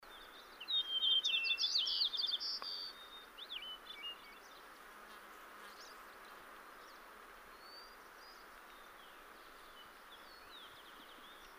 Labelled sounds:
White-crowned Sparrow (Zonotrichia leucophrys)
- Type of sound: song
- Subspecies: oriantha
- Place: Bertha Lake, Waterton, Alberta, Canada
- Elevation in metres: 1800
- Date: 2015-06-27 13:00
- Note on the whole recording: dark-lored